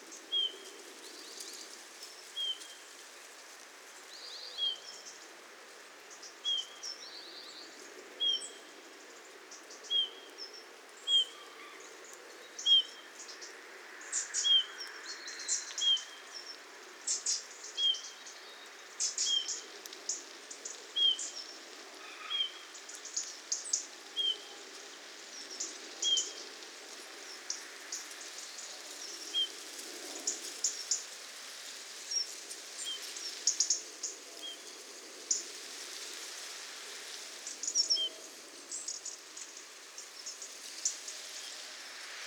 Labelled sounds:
Eurasian Bullfinch (Pyrrhula pyrrhula)
- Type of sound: call